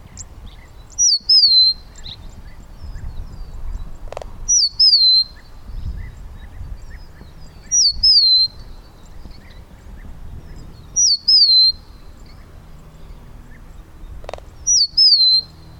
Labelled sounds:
Rufous-naped Lark (Mirafra africana)
- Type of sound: call